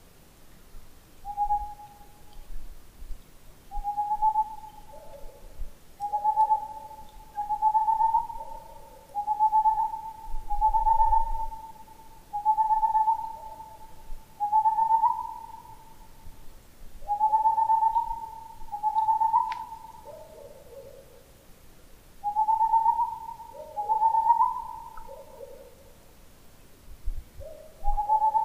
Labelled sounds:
Boreal Owl (Aegolius funereus)
- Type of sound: song
- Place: Gmina Radków, Kłodzko County, Lower Silesian Voivodeship, Poland
- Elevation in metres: 750
- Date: 2017-02-13 23:00